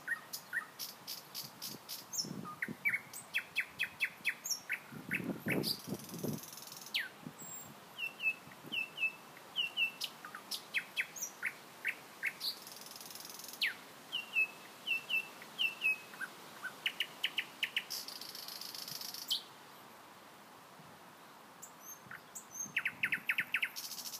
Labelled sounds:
Thrush Nightingale (Luscinia luscinia)
- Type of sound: song